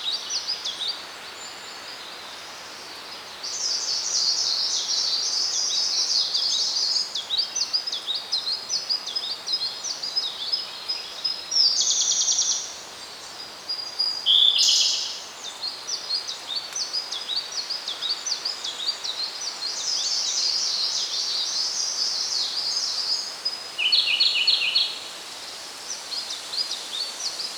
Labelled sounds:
Common Chiffchaff (Phylloscopus collybita)
- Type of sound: song